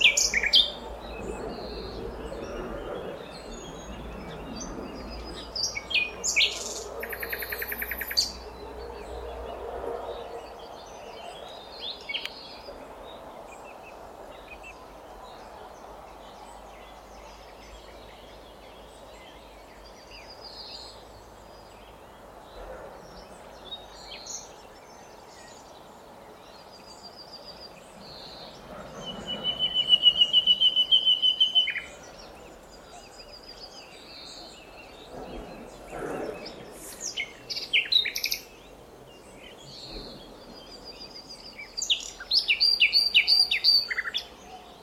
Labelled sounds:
Common Nightingale (Luscinia megarhynchos)
- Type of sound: song